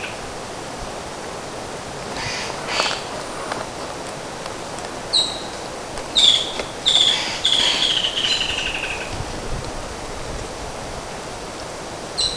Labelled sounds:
Mangrove Kingfisher (Halcyon senegaloides)
- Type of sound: song